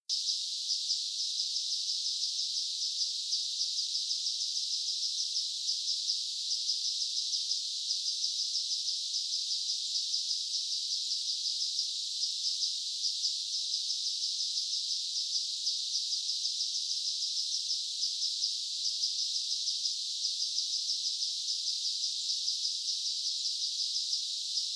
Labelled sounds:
Loveridge's Sunbird (Cinnyris loveridgei)
- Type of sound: call
- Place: Kimhandu Hill, Uluguru South F.R, Morogoro Region, Tanzania
- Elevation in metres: 1510
- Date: 1993-10-12 06:05
- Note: Used High Pass filter/effect option to remove low noise interference